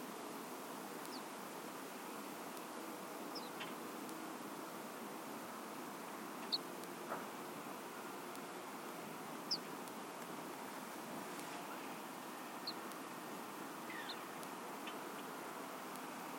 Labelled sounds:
Ortolan Bunting (Emberiza hortulana)
- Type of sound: flight call
- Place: Zwevegem, West-Vlaanderen, Vlaanderen, Belgium
- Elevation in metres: 60
- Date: 2016-09-02 09:42